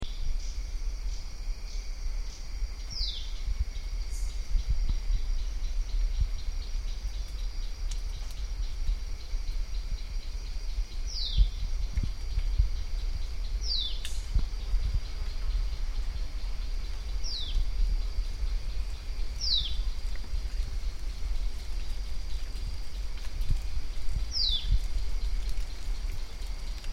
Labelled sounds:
Capped White-eye (Zosterops fuscicapilla)
- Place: FakFak Mountains, Papua, Indonesia
- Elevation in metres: 1300
- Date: 2009-06-26